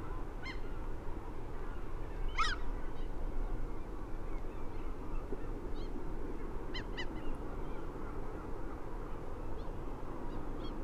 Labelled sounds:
Common Gull (Larus canus)